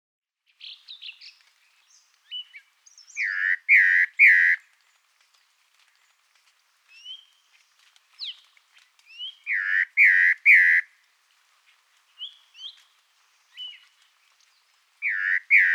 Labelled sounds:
Spot-breasted Parrotbill (Paradoxornis guttaticollis)
- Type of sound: song
- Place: Tambon Pong Nam Ron, Amphoe Fang, Chang Wat Chiang Mai, Thailand
- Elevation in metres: 1600
- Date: 2016-02-25 08:30